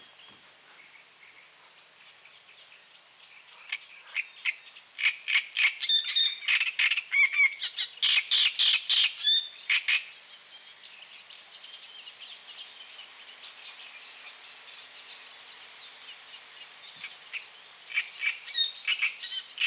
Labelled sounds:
Great Reed Warbler (Acrocephalus arundinaceus)
- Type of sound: song